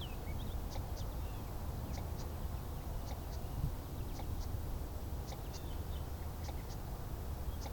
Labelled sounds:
Northern Shoveler (Spatula clypeata)
- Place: Hyland Lake Park Reserve - Recreation Area (near Bloomington), Hennepin County, Minnesota, United States
- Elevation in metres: 260
- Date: 2022-04-04 10:00